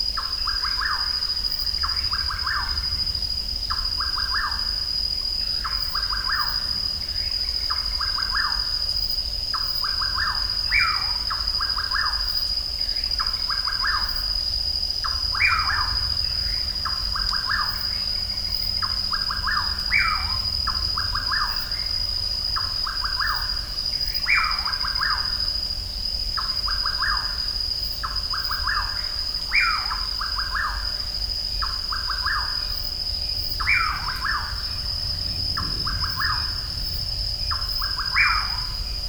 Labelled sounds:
Pauraque (Nyctidromus albicollis)
- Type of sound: song